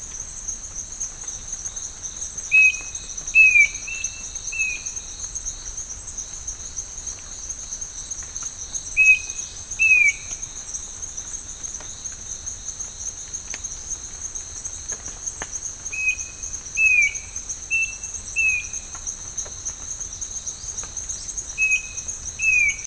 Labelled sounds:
Chestnut-backed Antbird (Poliocrania exsul)
- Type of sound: song